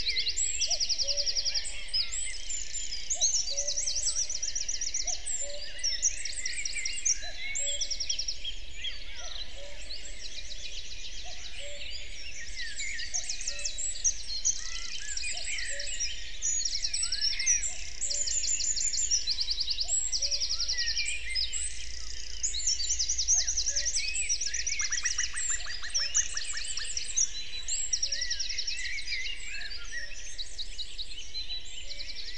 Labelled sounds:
Common Cuckoo (Cuculus canorus)
- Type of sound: song
- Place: Bishops Wood, near Chipnall, Shropshire/Staffordshire, England, United Kingdom
- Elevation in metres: 140
- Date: 2021-05-17 04:30